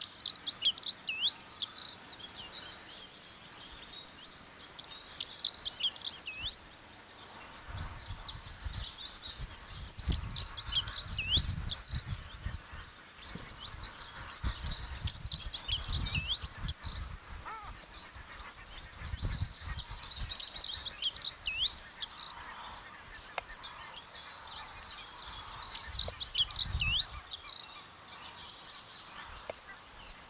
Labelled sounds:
Dunnock (Prunella modularis)
- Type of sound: song